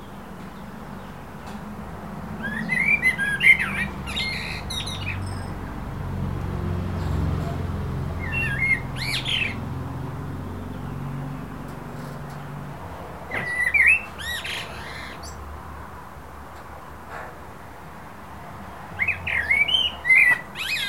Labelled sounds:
Common Blackbird (Turdus merula)
- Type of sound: song